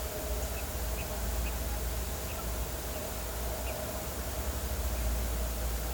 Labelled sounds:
Water Rail (Rallus aquaticus)
- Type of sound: nocturnal flight call
- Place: Szczucin, Małopolskie, Poland
- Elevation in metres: 170
- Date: 2022-04-03 00:20